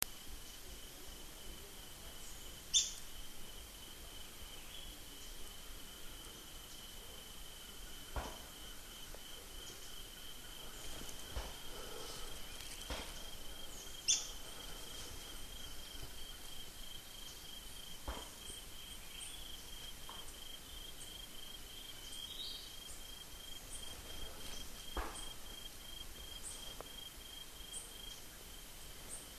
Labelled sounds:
Montane Foliage-gleaner (Anabacerthia striaticollis)
- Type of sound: call
- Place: Alto Cantagallos, San Vicente, Yariguies, Santander, 06°49N, 73°22, Colombia
- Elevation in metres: 2400
- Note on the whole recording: Strong sounds towards end are of wood being cut